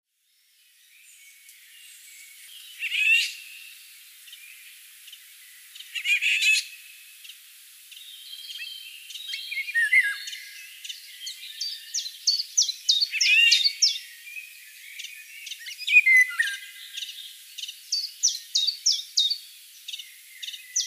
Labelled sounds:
Eurasian Golden Oriole (Oriolus oriolus)
- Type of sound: call, song
- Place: Laarne, East Flanders, Flemish Region, Belgium
- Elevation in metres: 5
- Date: 2013-06-10 16:00
- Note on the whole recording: Locatie: Maaidonkbossen Overmere